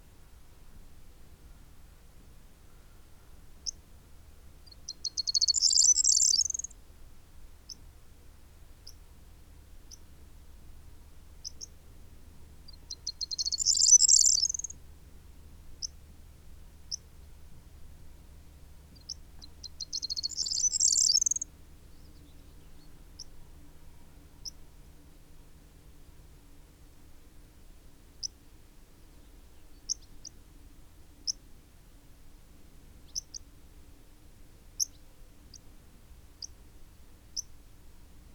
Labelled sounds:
Corn Bunting (Emberiza calandra)